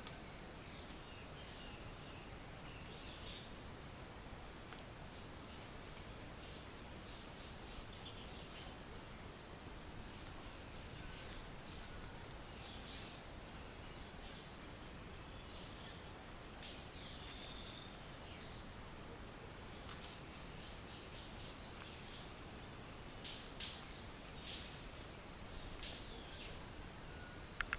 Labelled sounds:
White-collared Manakin (Manacus candei)
- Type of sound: song
- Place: Parque Nacional Patuca, Las Marías Abajo forest patch, Olancho, Honduras
- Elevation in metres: 340
- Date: 2014-04-17 06:00
- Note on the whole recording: Although not seen, this same individual and/or others were seen at this locality at other times. Habitat is tropical rain forest